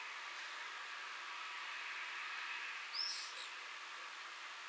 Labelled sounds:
Common Swift (Apus apus)
- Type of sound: call, flight call, nocturnal flight call
- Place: Vigo, Pontevedra, Galicia, Spain
- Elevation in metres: 40
- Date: 2024-04-24 05:11